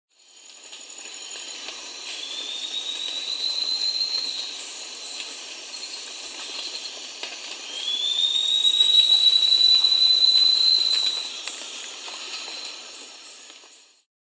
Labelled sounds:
Ocellated Antbird (Phaenostictus mcleannani)
- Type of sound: song
- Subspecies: pacificus
- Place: Esmeraldas: Playa de Oro, village and vicinity, Río Santiago, Ecuador
- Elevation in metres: 350
- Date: 1997-06-19